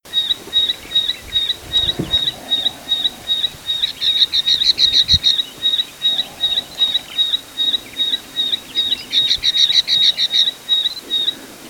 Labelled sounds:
Karoo Eremomela (Eremomela gregalis)
- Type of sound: call, song
- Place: Aberdeen Plain, Western District, Eastern Cape, South Africa
- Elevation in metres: 800
- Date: 2015-07-05 10:00
- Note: Contact call and song given by two individuals in response to playback. Habitat was somewhat atypical for this species. Sparsely vegetated rocky ridges